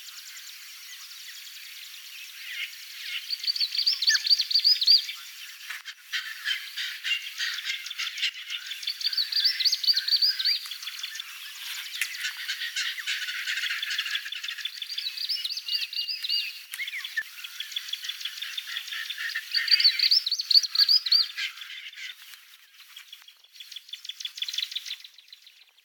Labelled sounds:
Black-fronted Spurfowl (Pternistis atrifrons)
- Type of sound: call